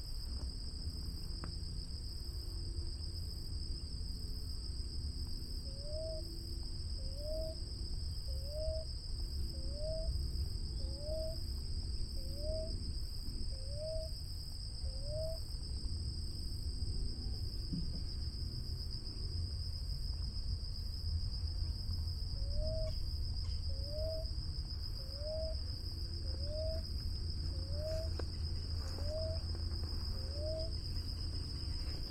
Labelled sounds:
Common Ground Dove (Columbina passerina)
- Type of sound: song